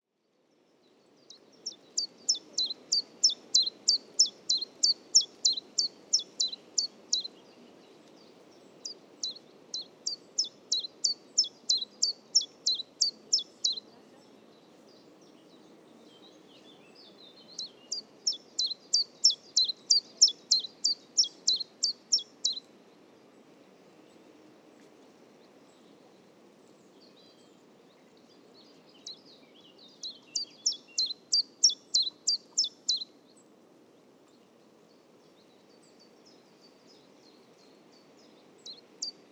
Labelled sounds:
Common Chiffchaff (Phylloscopus collybita)
- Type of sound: song
- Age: adult
- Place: Arrondissement de Vannes (near Peillac), Morbihan, Brittany, rives de l'Arz, France
- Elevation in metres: 0
- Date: 2024-03-31 15:47
- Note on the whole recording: Formation sur la bioacoustique avec l'association Animal Debout, Rennes (35), France - Training about bioacoustic, with the NGO Animal Debout, Rennes (35), Brittany, France. In the wind. With an announcement